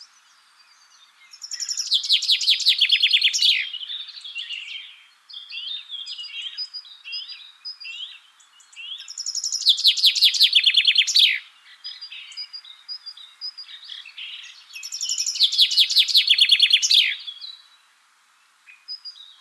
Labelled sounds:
Common Chaffinch (Fringilla coelebs)
- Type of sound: song